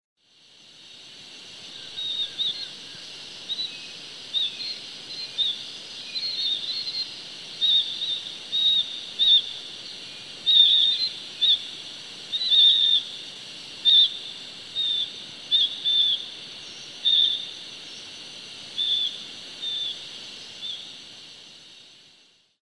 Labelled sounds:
Blue-fronted Parrotlet (Touit dilectissimus)
- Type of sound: flight call, flight calls
- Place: Esmeraldas: Reserva Jatun Sacha de Bilsa, Ecuador
- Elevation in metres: 550